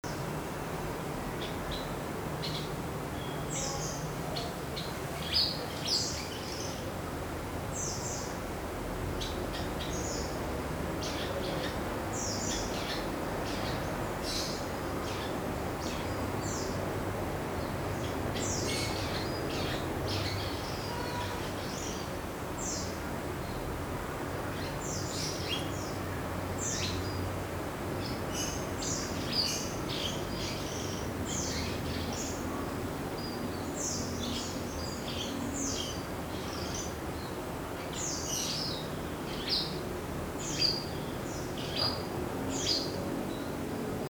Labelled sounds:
Barn Swallow (Hirundo rustica)
- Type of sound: song
- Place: Bulusan, Tembalang, Kota Semarang, Jawa Tengah, Indonesia
- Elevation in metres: 190
- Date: 2017-04-14 12:45